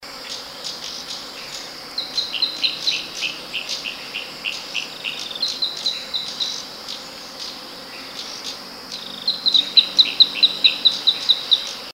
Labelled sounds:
Grey Apalis (Apalis cinerea)
- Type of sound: call, song
- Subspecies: cinerea
- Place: Mount Oku, Bamenda Highlands, Cameroon
- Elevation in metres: 2300
- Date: 2012-04-05